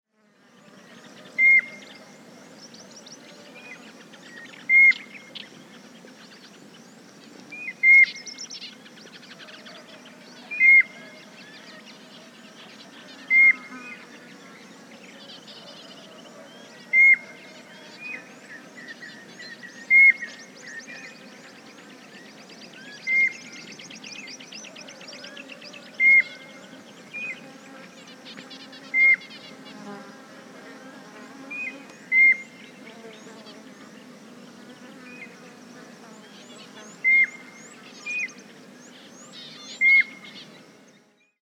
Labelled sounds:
Red-backed Kingfisher (Todiramphus pyrrhopygius)
- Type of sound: song
- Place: Paroo Darling National Park, New South Wales, Australia
- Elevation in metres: 120
- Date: 2021-10-02 17:30